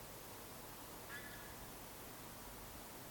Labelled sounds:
Pink-footed Goose (Anser brachyrhynchus)
- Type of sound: nocturnal flight call
- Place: Galashiels, Scottish Borders, Scotland, United Kingdom
- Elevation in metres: 130
- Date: 2021-02-26 22:00
- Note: Single goose call recorded overnight